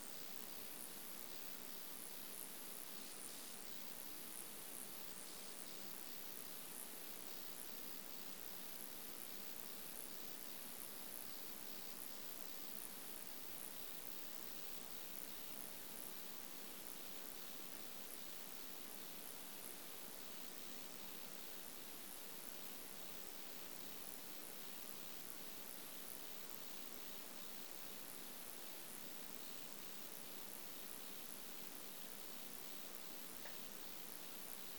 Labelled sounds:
Prenj Meadow Bush-cricket (Metrioptera prenjica)
- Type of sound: calling song